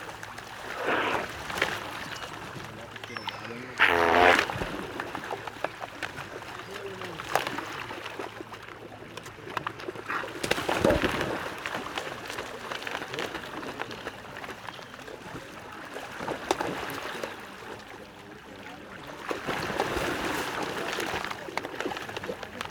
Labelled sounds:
Great White Pelican (Pelecanus onocrotalus)
- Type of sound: call